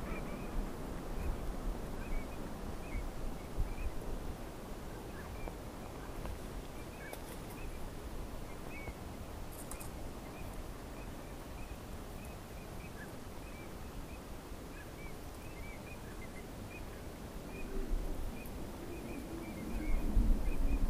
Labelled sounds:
Green-winged Teal (Anas carolinensis)
- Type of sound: call